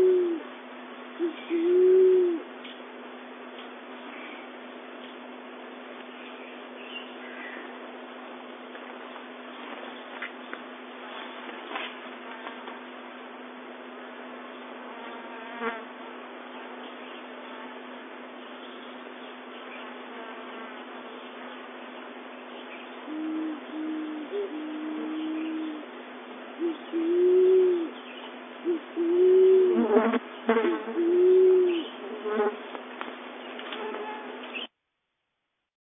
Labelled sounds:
Pink Pigeon (Nesoenas mayeri)
- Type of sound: song